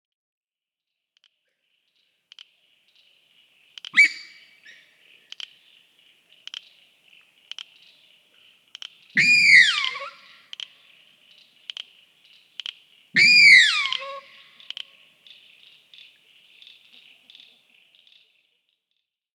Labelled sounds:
Australasian Swamphen (Porphyrio melanotus)
- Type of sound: call
- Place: Dunn's Swamp, Wollemi National Park, New South Wales, Australia
- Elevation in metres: 650
- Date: 2016-10-24 03:30